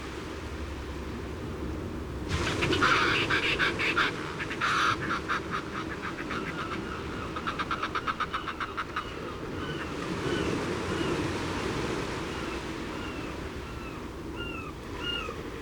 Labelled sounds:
Northern Fulmar (Fulmarus glacialis)
- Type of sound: call
- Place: Scarborough District (near Whitby), North Yorkshire, England, United Kingdom
- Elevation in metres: 20